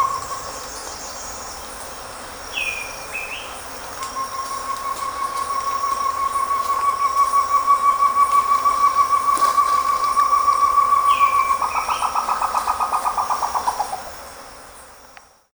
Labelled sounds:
Short-tailed Antthrush (Chamaeza campanisona)
- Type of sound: canto